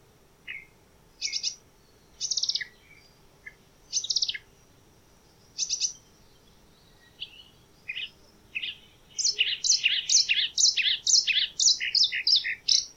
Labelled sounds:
Marsh Warbler (Acrocephalus palustris)
- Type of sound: song